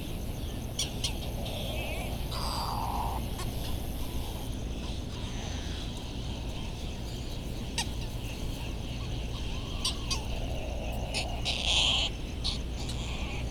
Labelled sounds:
Bonin Petrel (Pterodroma hypoleuca)